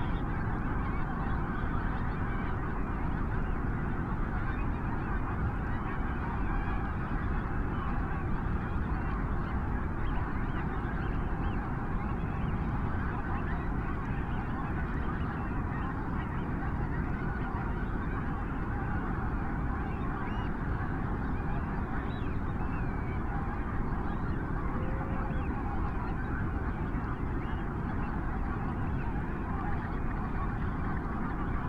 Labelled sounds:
Pink-footed Goose (Anser brachyrhynchus)